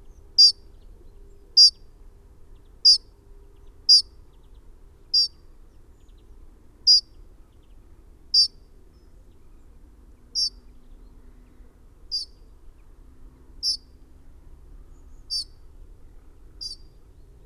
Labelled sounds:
Dunnock (Prunella modularis)
- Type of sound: call